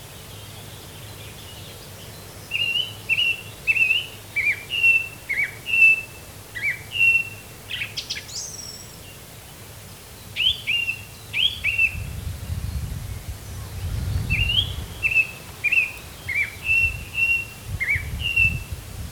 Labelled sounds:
Song Thrush (Turdus philomelos)
- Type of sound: song